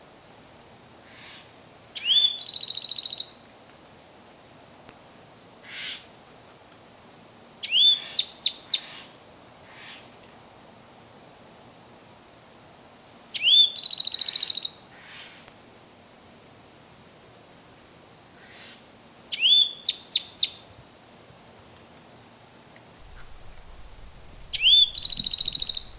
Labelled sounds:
Collared Towhee (Pipilo ocai)
- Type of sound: song
- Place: Cerro San Felipe (La Cumbre), Oaxaca, Mexico
- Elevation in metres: 2600
- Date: 2001-03-21 08:30
- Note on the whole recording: ID certainty 100%. (Archiv. tape 125 side A track 43 seq. A)